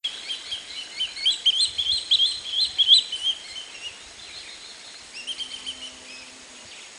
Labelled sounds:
Swallow-tailed Kite (Elanoides forficatus)
- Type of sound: song
- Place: Anita Garibaldi, Santa Catarina, Brazil
- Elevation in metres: 800
- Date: 2012-01-31 08:34